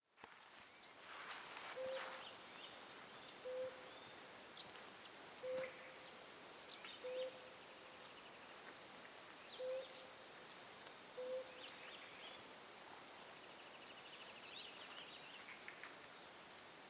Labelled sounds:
Blue Ground Dove (Claravis pretiosa)
- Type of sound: song
- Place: RPPN Estação Veracel, Porto Seguro, Bahia, Brazil
- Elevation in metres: 90
- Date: 2011-03-31 06:30